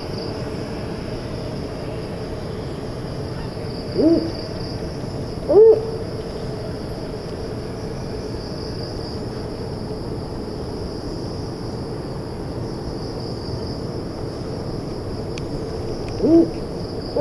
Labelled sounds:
Spotted Wood Owl (Strix seloputo)
- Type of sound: call